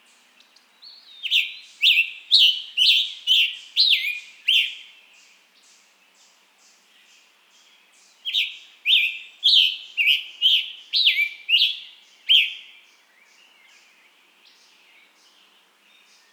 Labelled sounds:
Scarlet Tanager (Piranga olivacea)